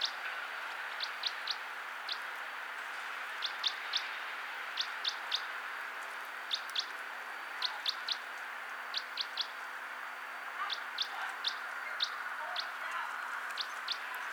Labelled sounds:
Red Crossbill (Loxia curvirostra)
- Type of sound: call